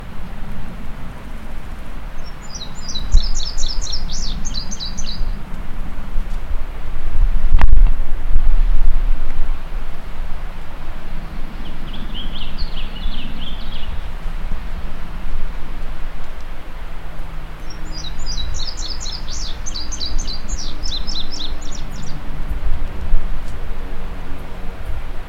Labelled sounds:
Indigo Bunting (Passerina cyanea)
- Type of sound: song
- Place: Hotchkiss, Colorado, United States
- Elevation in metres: 1616
- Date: 2008-07-30 10:40